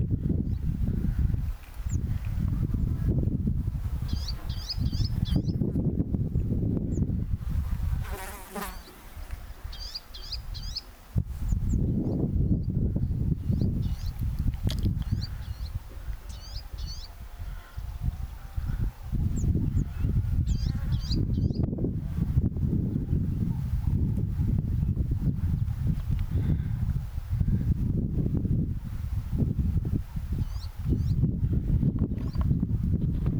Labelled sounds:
Dusky Sunbird (Cinnyris fuscus)
- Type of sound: call